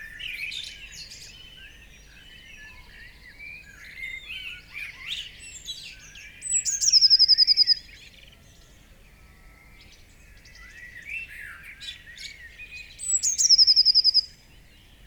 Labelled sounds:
Eurasian Blue Tit (Cyanistes caeruleus)
- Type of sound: call